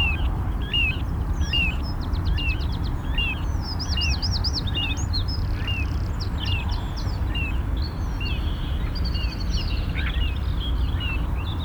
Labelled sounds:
Little Ringed Plover (Charadrius dubius)